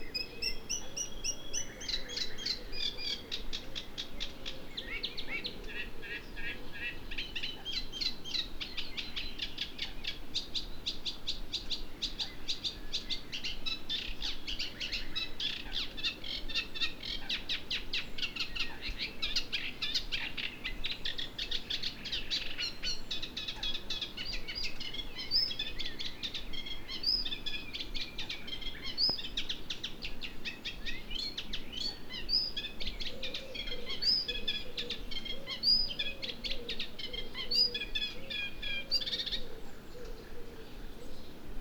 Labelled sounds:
Eurasian Reed Warbler (Acrocephalus scirpaceus)